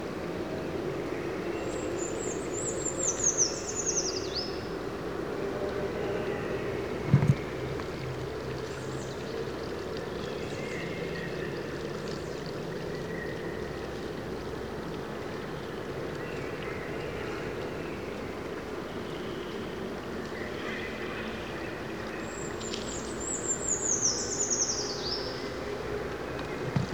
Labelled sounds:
Eurasian Treecreeper (Certhia familiaris)
- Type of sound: song
- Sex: male
- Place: Pötzen (near Hessisch Oldendorf), Hameln-Pyrmont, Niedersachsen, Germany
- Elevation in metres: 260
- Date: 2021-02-24 17:50